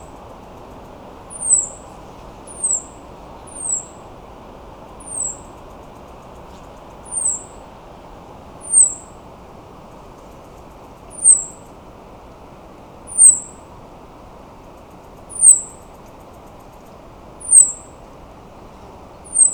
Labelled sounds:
Cirl Bunting (Emberiza cirlus)
- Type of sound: alarm call